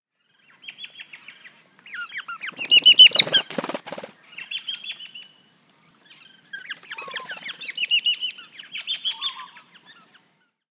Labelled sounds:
Chestnut-crowned Babbler (Pomatostomus ruficeps)
- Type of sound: call
- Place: Tibooburra, New South Wales, Australia
- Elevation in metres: 170
- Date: 2016-09-06 08:00